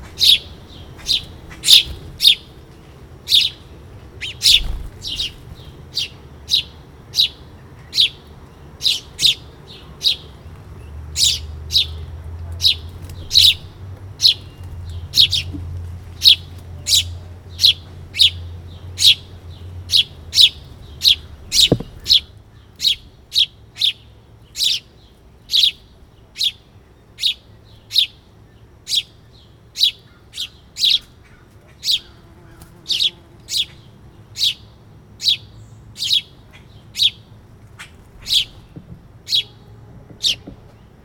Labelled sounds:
House Sparrow (Passer domesticus)
- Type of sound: call